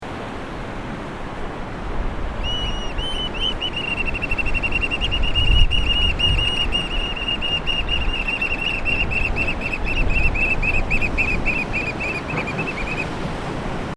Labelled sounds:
Black Oystercatcher (Haematopus bachmani)
- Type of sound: call
- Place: Bodega Bay, Sonoma County, California, United States
- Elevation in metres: 0
- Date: 2015-08-13 09:30
- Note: Recorded from Bodega Head. Windy and foggy